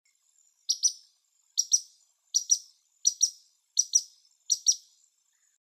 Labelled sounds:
Spotted Tody-Flycatcher (Todirostrum maculatum)
- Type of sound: song
- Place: Mata da Ozara, São Sebastião do Tocantins, Tocantins, Brazil
- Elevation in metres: 110
- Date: 2014-07-01 17:30